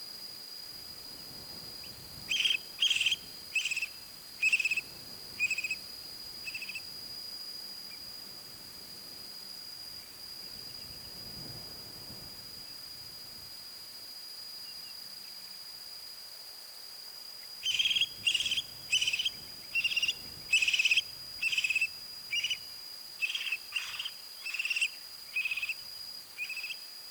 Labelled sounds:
Eurasian Stone-curlew (Burhinus oedicnemus)
- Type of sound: song
- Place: Campo de Belchite (near Codo), Zaragoza, Aragon, Spain
- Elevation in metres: 260
- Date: 2022-05-18 05:30